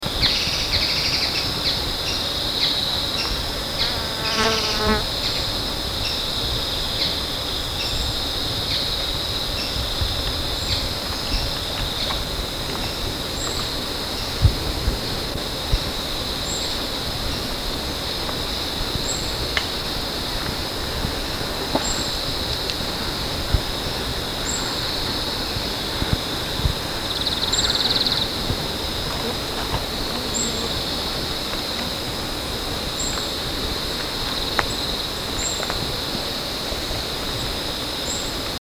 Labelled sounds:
Slaty-backed Jungle Flycatcher (Vauriella goodfellowi)
- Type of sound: song
- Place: Mindanao; Mt. Kitanglad, Philippines
- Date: 1997-08-06
- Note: Certainty: 90%. The thin, flat, high-pitched notes. Same indiv. as other cut. An immature was observed during recording, an adult was probably also nearby, but was not seen